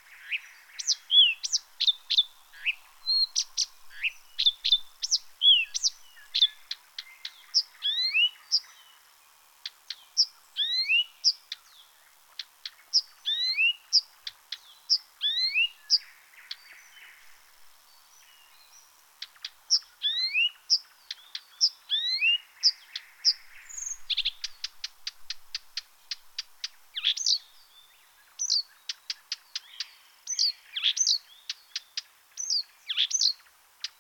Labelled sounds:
Blyth's Reed Warbler (Acrocephalus dumetorum)